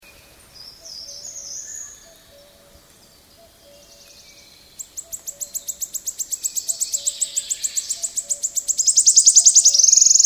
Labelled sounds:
Wood Warbler (Phylloscopus sibilatrix)
- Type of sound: song
- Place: Vouillé, Vienne, Aquitaine-Limousin-Poitou-Charentes, France
- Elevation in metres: 140
- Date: 2016-05-16 09:30
- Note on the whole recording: Mixed forest. Mostly oaks and beeches in this plot. Song by an unpaired male : Long trill-song + piping-song. Not the same bird as those heard in XC341914 and XC341915